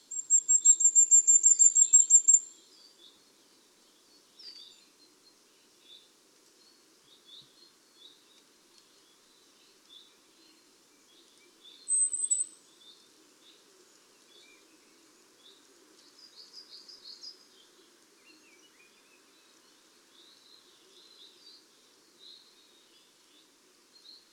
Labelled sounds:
Common Firecrest (Regulus ignicapilla)
- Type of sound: song